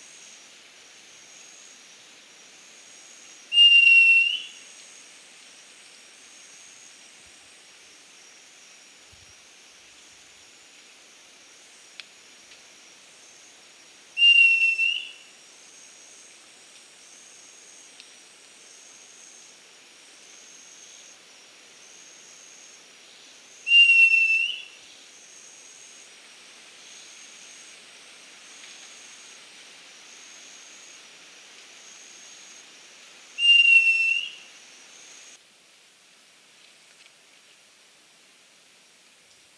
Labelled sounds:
Brown-winged Schiffornis (Schiffornis turdina)
- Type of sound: begging call